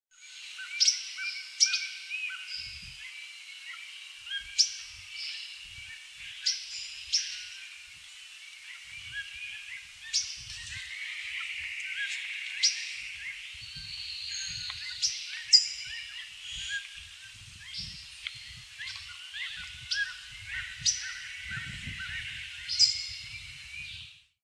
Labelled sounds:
Masked Crimson Tanager (Ramphocelus nigrogularis)
- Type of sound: call
- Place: Cocha Camungo, Madre de Dios, Peru
- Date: 2009-07-25 08:00
- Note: ID certainty 90%. (Archiv. tape 544 side A track 77 seq. A)